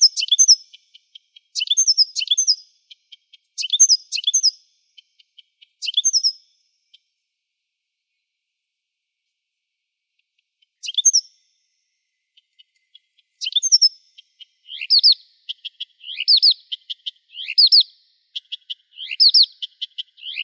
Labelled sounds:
Blyth's Reed Warbler (Acrocephalus dumetorum)
- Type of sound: song